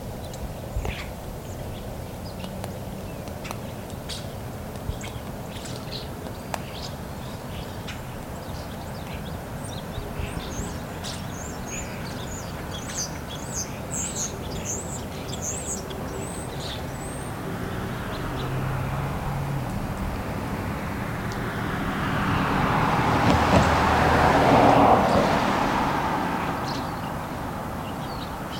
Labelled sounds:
Common Starling (Sturnus vulgaris)
- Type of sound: song
- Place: Rahway, Union County, New Jersey, United States
- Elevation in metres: 10
- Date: 2020-01-07 10:00
- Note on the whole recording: Feeding Flock